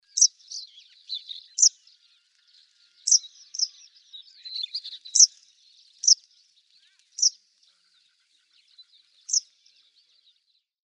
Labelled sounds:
Plain-backed Pipit (Anthus leucophrys)
- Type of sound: call
- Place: Liben plain, Ethiopia
- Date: 2015-12-13 6:30